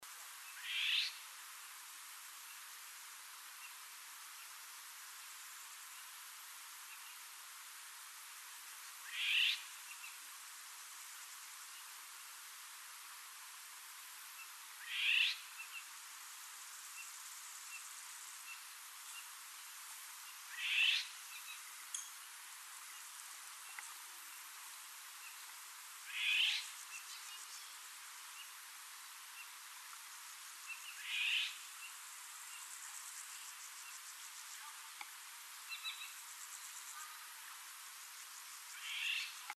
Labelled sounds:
Eurasian Golden Oriole (Oriolus oriolus)
- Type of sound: call
- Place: Aichach-Friedberg (near Merching), Schwaben, Bayern, Germany
- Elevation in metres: 500
- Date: 2017-07-31 11:00